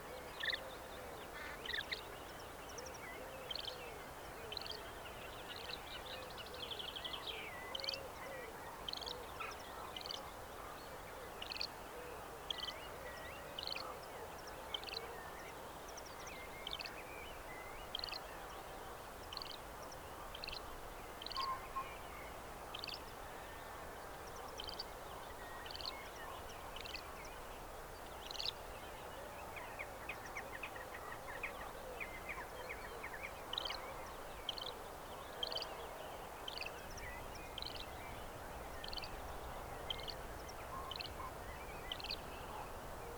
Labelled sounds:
Great Grey Shrike (Lanius excubitor)